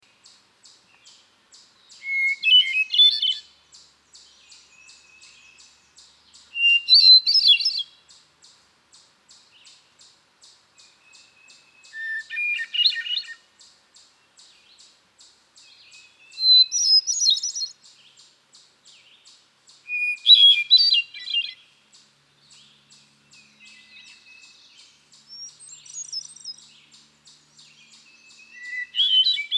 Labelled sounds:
Hermit Thrush (Catharus guttatus)
- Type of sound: song
- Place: Milford Town (near Milford), Hillsborough County, New Hampshire, United States
- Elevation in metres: 190
- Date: 2020-06-27 08:30